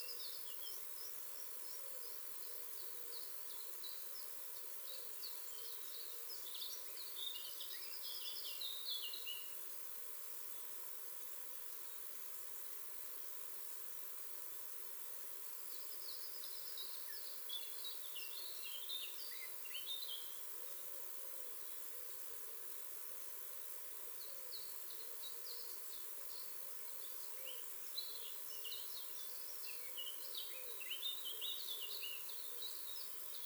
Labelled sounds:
Eurasian Blackcap (Sylvia atricapilla)
- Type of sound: song